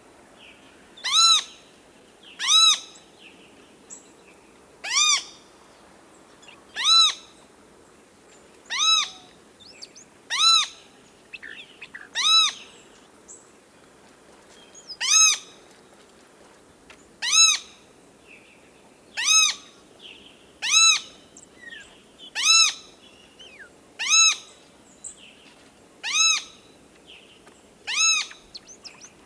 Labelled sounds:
Great Kiskadee (Pitangus sulphuratus)
- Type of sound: call